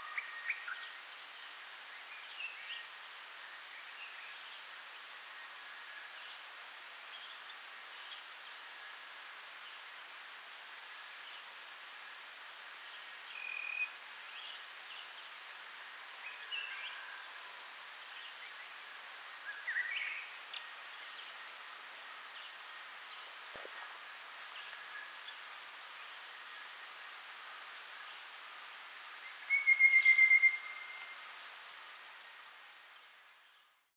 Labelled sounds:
Buff-chested Babbler (Cyanoderma ambiguum)
- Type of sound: song